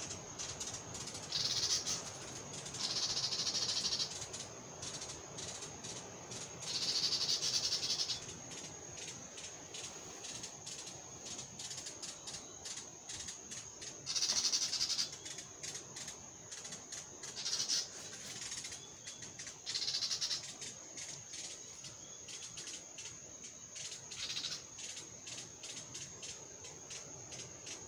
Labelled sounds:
Bay Wren (Cantorchilus nigricapillus)
- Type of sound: call